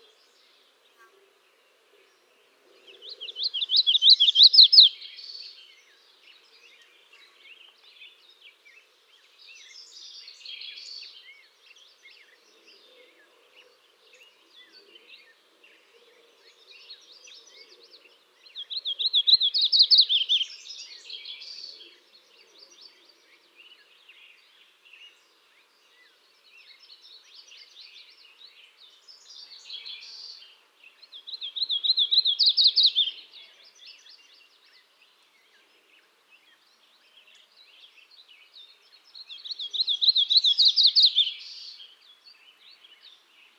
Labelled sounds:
Painted Whitestart (Myioborus pictus)
- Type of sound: song